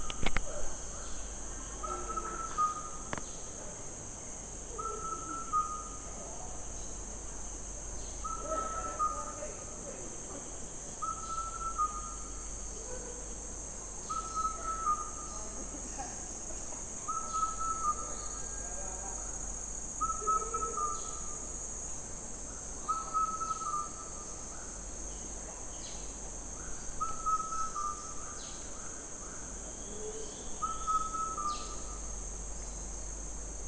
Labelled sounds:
Indian Cuckoo (Cuculus micropterus)
- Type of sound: call
- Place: Temburong Forest, Brunei
- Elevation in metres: 20
- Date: 2019-03-29 17:00